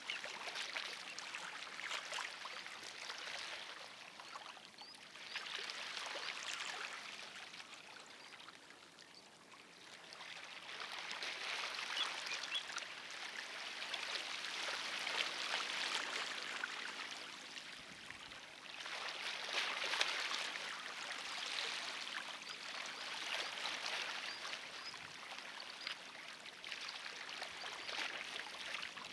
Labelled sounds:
Dunlin (Calidris alpina)
- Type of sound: call